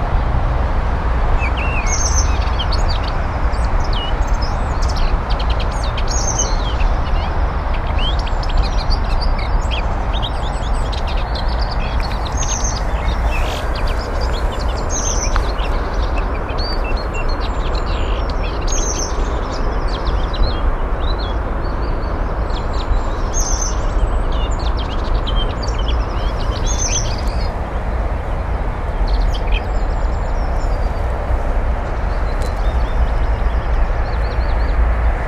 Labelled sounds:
Eurasian Blackcap (Sylvia atricapilla)
- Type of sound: song